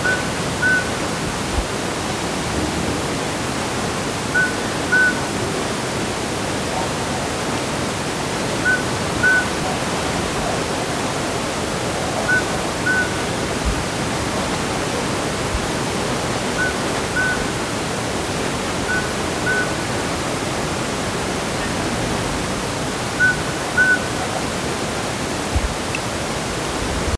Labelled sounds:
Mountain Scops Owl (Otus spilocephalus)
- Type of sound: call